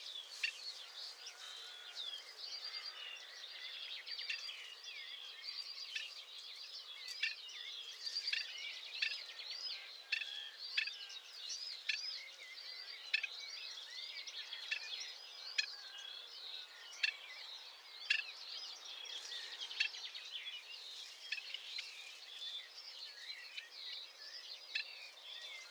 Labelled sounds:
Common Whitethroat (Curruca communis)
- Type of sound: call
- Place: Davron, Yvelines, Île-de-France, France
- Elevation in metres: 110
- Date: 2020-05-02 07:00